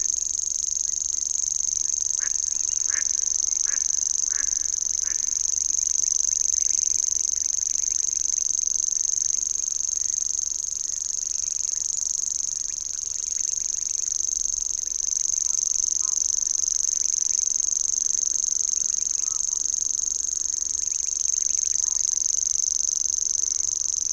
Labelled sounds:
Common Grasshopper Warbler (Locustella naevia)
- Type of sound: song